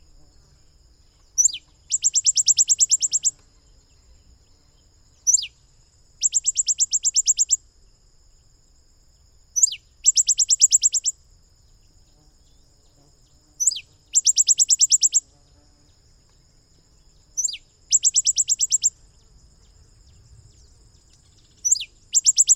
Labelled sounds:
Black-chested Sparrow (Peucaea humeralis)
- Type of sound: song
- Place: Presa de los carros, Chietla, Puebla, Mexico
- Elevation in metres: 1100
- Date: 2016-07-13 19:00